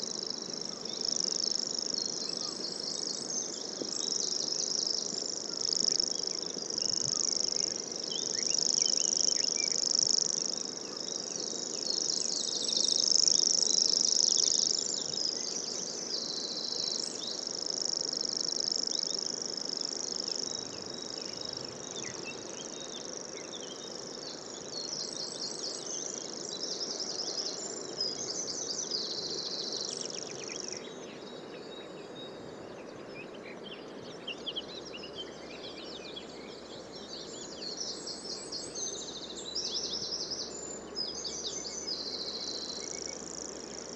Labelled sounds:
Common Grasshopper Warbler (Locustella naevia)
- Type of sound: song